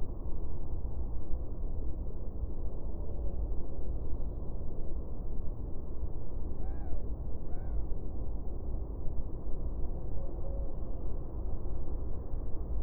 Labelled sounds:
Eurasian Collared Dove (Streptopelia decaocto)
- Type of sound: song